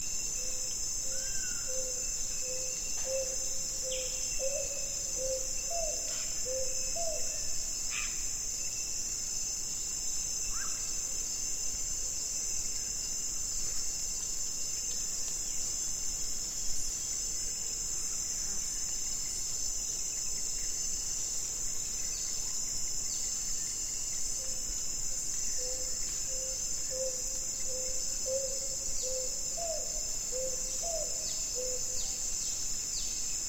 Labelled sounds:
Narina Trogon (Apaloderma narina)
- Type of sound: song
- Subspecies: constantia
- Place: Parc National de la Forêt de Taï, Ivory Coast
- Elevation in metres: 130
- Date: 2017-01-18 10:00